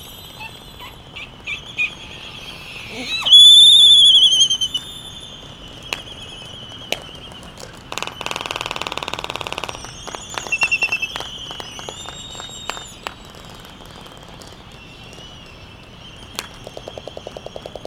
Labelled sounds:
Laysan Albatross (Phoebastria immutabilis)